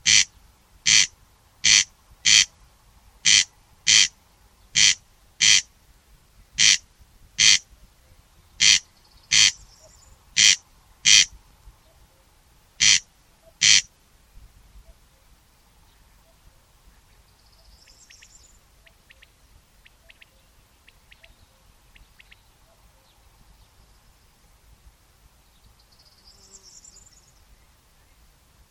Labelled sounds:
Corn Crake (Crex crex)
- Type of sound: song